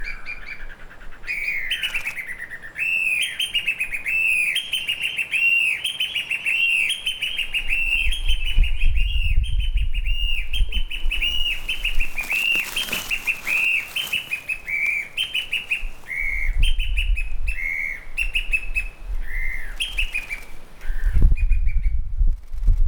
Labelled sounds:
White-breasted Mesite (Mesitornis variegatus)
- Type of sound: song
- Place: Ankarafantsika National Park, Boeny, Mahajanga Province, Madagascar
- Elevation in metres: 100
- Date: 2018-10-10 06:06